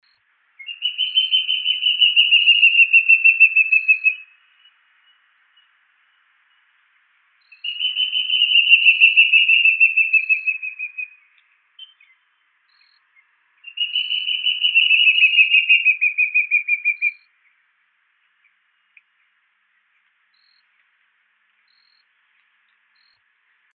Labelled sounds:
Western Fire-eye (Pyriglena maura)
- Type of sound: song
- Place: Garcia Trail, Abra Patricia, Peru
- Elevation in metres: 1900
- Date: 2010-12-31